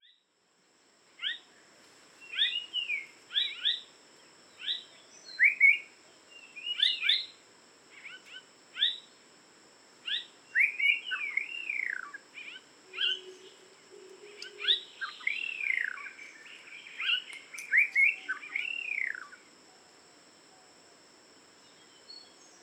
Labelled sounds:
Yellow-browed Bulbul (Acritillas indica)
- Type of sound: call
- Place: Keezhanthoor, Idukki, Kerala, India
- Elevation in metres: 800
- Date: 2022-07-24 07:00